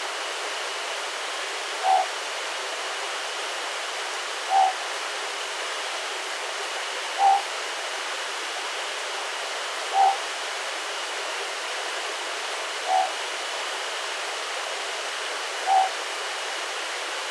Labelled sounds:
Long-whiskered Owlet (Xenoglaux loweryi)
- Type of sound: song